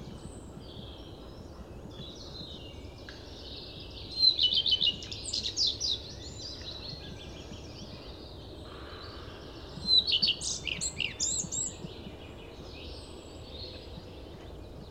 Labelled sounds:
Common Redstart (Phoenicurus phoenicurus)
- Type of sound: song